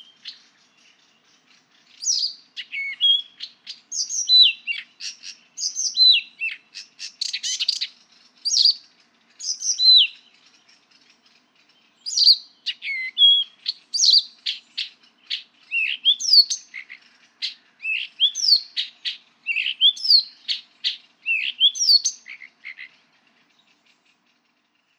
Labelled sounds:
Blyth's Reed Warbler (Acrocephalus dumetorum)
- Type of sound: song